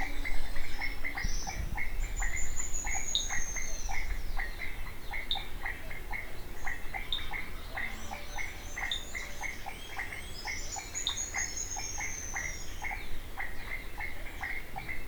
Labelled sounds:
Ash-browed Spinetail (Cranioleuca curtata)
- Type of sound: song